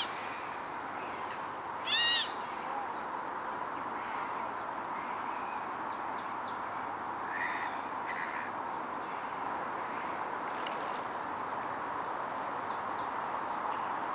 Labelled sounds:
Black-headed Gull (Chroicocephalus ridibundus)